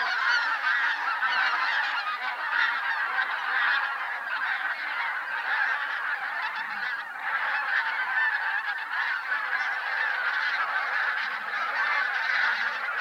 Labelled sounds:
Tundra Bean Goose (Anser serrirostris)
- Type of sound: flight call